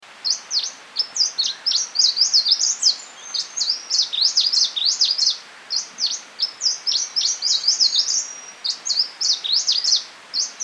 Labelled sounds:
Hartert's Leaf Warbler (Phylloscopus goodsoni)
- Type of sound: song
- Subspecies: fokiensis
- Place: Emei Feng summit, China
- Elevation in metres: 1500
- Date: 2019-05-22 05:40